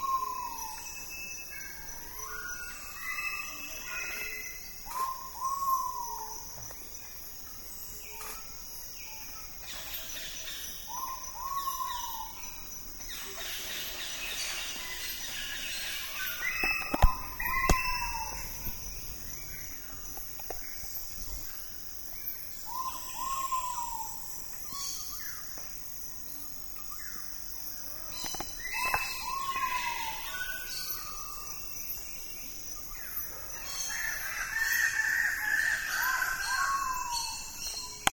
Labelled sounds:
Ivory-breasted Pitta (Pitta maxima)
- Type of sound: song